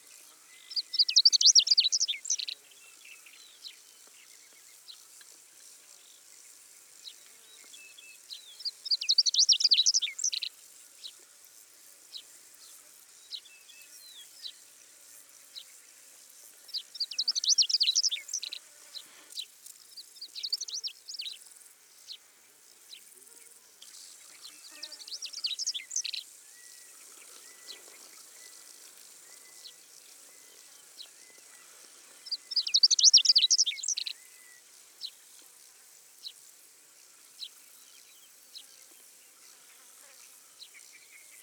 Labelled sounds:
Chestnut-eared Bunting (Emberiza fucata)
- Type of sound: song
- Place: Torma Lake, Buryatia, Russian Federation
- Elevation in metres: 550
- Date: 2019-06-24 10:30